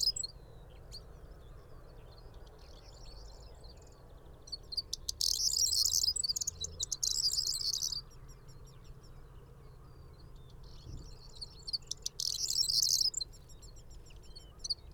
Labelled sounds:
Corn Bunting (Emberiza calandra)
- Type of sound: song